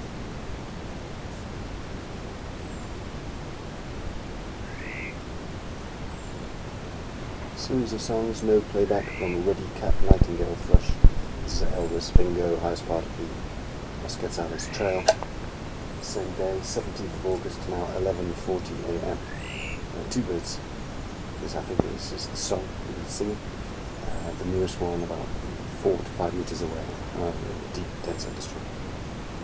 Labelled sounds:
Ruddy-capped Nightingale-Thrush (Catharus frantzii)
- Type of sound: song